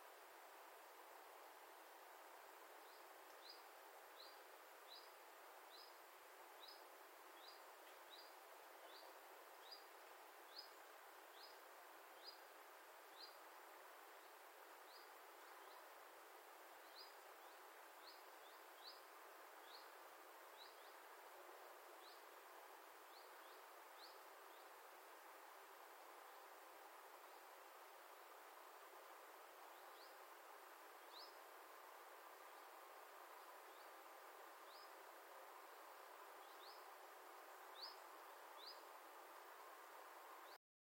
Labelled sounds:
Common Chiffchaff (Phylloscopus collybita)
- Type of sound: call